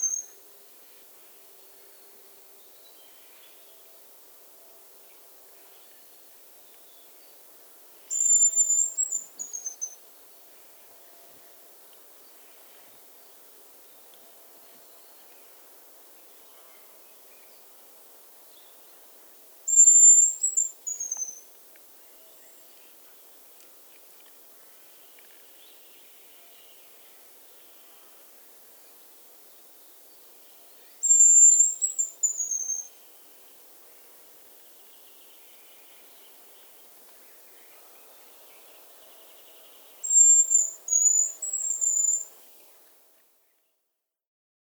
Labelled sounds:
Hazel Grouse (Tetrastes bonasia)
- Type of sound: song